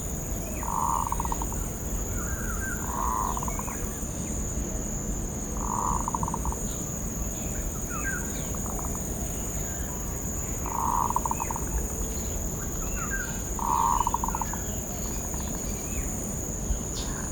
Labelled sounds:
Zebra Dove (Geopelia striata)
- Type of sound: call